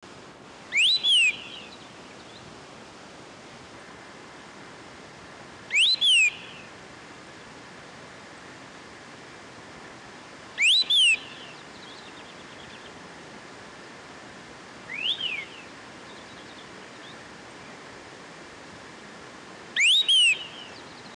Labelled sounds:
Black-billed Shrike-Tyrant (Agriornis montanus)
- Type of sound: song
- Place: Highlands of Quiñota, Chumbivilcas - Cusco, Peru
- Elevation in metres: 4100
- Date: 2008-11-20 13:00